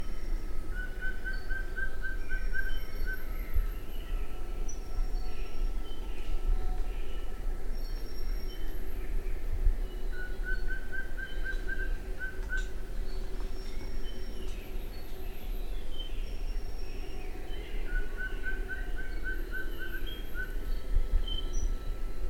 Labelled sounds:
Wing-barred Piprites (Piprites chloris)
- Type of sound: song
- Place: Tapirapé Aquirí National Forest, Brazil
- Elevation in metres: 220
- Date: 2021-08-11 07:30